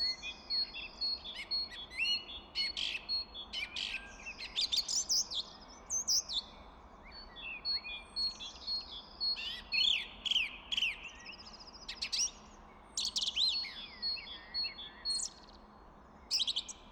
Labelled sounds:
Song Thrush (Turdus philomelos)
- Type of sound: song